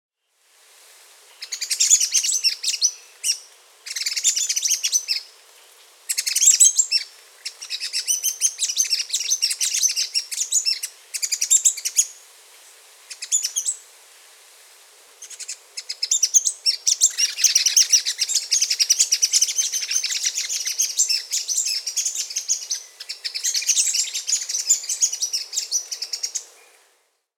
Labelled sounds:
Dusky Myzomela (Myzomela obscura)
- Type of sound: song
- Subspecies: harterti
- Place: Cook's Hut Camping Area, Iron Range National Park, Queensland, Australia
- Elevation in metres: 40
- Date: 2018-08-29 08:30